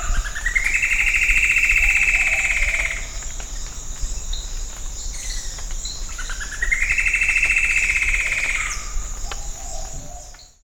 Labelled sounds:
Plumbeous Antbird (Myrmelastes hyperythrus)
- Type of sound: song